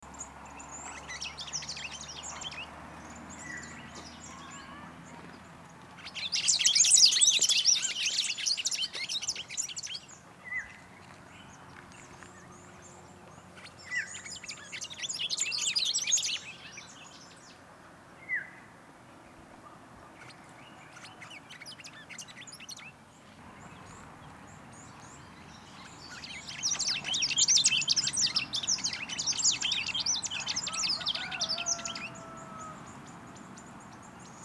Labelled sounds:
Chestnut-crowned Sparrow-Weaver (Plocepasser superciliosus)
- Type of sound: song
- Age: adult
- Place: C51 below Kabarnet, Baringo County, Kenya
- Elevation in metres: 1600
- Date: 2020-02-25 07:40